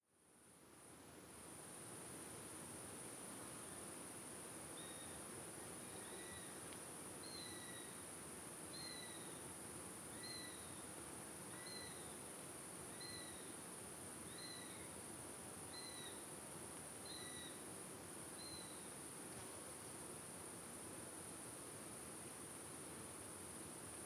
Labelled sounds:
Eurasian Sparrowhawk (Accipiter nisus)
- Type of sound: call
- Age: juvenile
- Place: Naturpark Stromberg-Heuchelberg, Baden-Württemberg, Germany
- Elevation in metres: 400
- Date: 2020-07-19 17:20
- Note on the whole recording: High-pass filter 75 Hz 48 dB. Equipment: Olympus LS11. Not exact location due to conservation